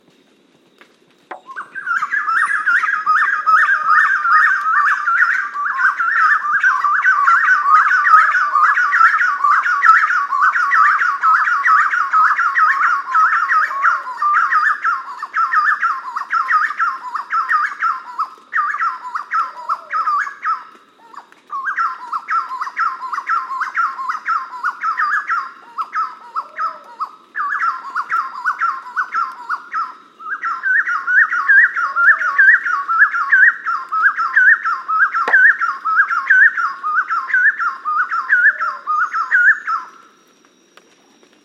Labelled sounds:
Chestnut Wood Quail (Odontophorus hyperythrus)
- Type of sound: song
- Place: Otun Quimbaya, Colombia
- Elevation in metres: 2000
- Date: 2017-01-14 07:00